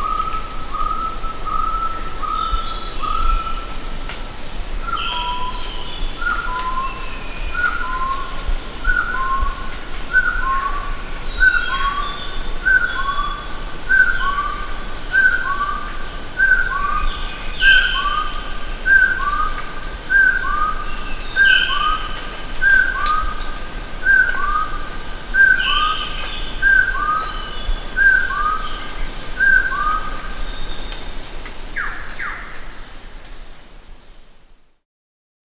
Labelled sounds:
Bar-backed Partridge (Arborophila brunneopectus)
- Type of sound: call